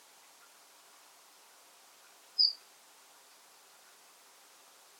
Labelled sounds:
Ortolan Bunting (Emberiza hortulana)
- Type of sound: flight call, nocturnal flight call
- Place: Arnhem, Arnhem, Gelderland, Netherlands
- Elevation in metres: 10
- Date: 2019-09-07 05:07